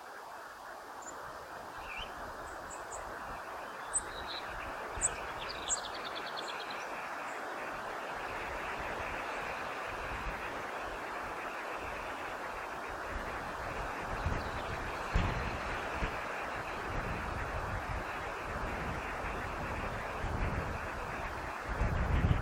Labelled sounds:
Semicollared Flycatcher (Ficedula semitorquata)
- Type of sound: song